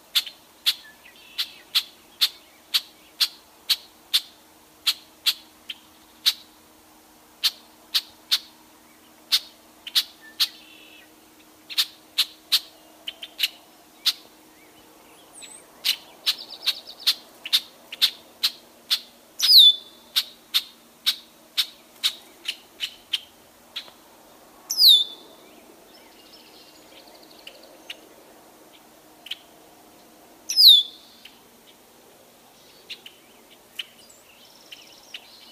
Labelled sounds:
Red-winged Blackbird (Agelaius phoeniceus)
- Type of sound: call